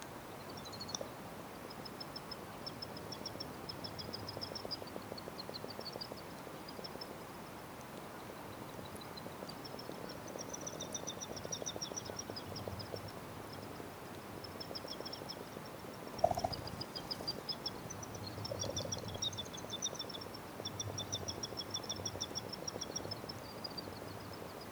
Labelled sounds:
Great Snipe (Gallinago media)
- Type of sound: song